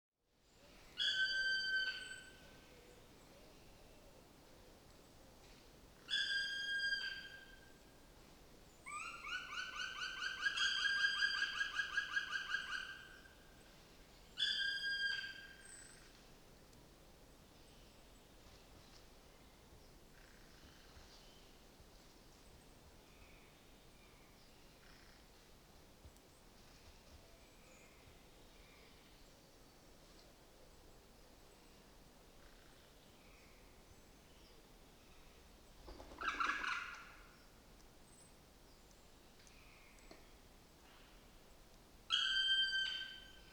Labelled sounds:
Black Woodpecker (Dryocopus martius)
- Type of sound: call, drumming, flight call, song, wing flaps
- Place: Salvezines, Aude, Occitanie, France
- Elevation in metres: 1100
- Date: 2022-02-28 10:10
- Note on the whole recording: r05 + esm aom5024